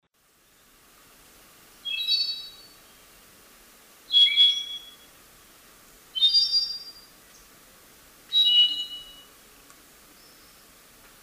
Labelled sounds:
Andean Solitaire (Myadestes ralloides)
- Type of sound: song
- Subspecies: plumbeiceps
- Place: Pichincha: 1-4 km SSW of Tandayapa, Ecuador
- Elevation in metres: 1900